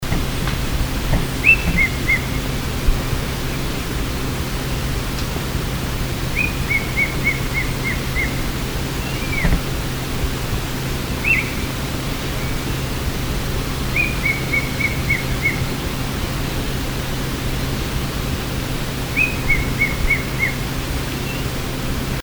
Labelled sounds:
Smoky Bush Tyrant (Myiotheretes fumigatus)
- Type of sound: call
- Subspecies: fumigatus
- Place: Carchi: Cerro Mongus, Ecuador
- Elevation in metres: 3350
- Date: 1992-03-17